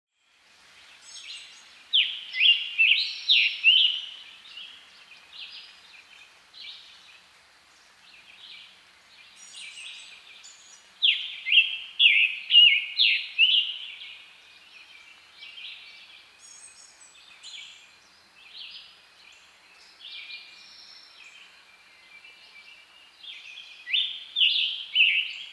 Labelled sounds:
Scarlet Tanager (Piranga olivacea)
- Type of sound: song
- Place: Mammoth Cave National Park, Kentucky, United States
- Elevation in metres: 280
- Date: 2013-05-23 07:30